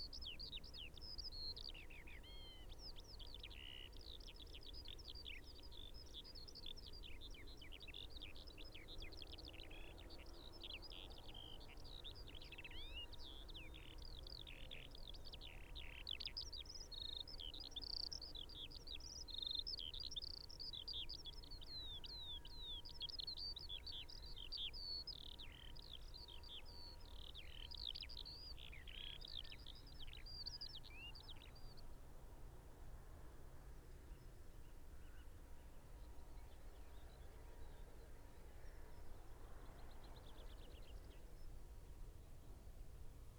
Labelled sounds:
Eurasian Skylark (Alauda arvensis)
- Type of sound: song